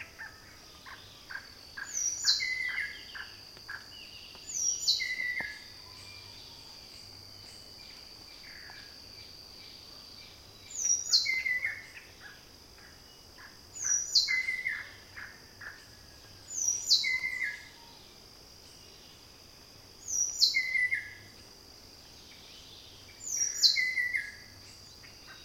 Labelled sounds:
White-breasted Wood Wren (Henicorhina leucosticta)
- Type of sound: song